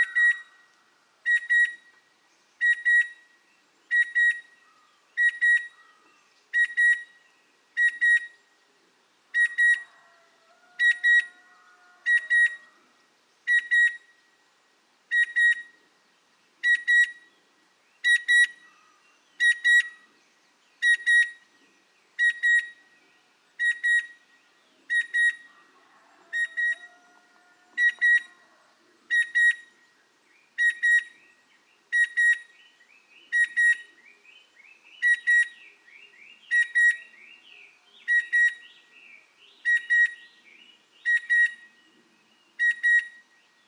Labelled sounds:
Chestnut-winged Cuckoo (Clamator coromandus)